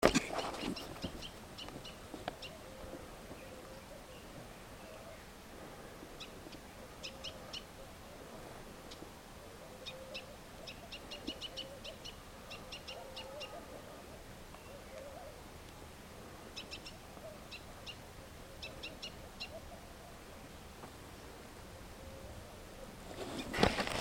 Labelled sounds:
Shining Sunbird (Cinnyris habessinicus)
- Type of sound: call
- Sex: male
- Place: Ayn Hamran, Dhofar, Oman
- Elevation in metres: 90
- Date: 2014-01-20 07:00
- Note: Calling from flowering Sodom Apple and driving off other males